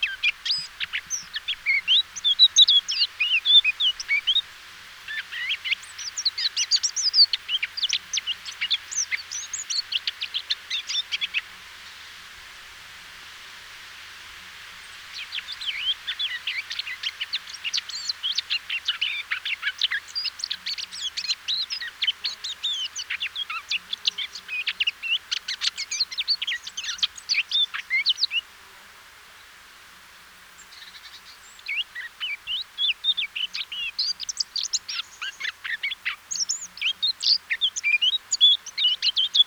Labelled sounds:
Eurasian Blackcap (Sylvia atricapilla)
- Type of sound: subsong